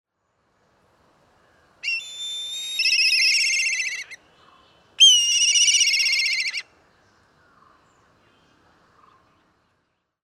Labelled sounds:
Black Kite (Milvus migrans)
- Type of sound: call
- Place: Indian Institute of Science (IISc) Campus, Karnataka, India
- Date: 2019-04-04 6:24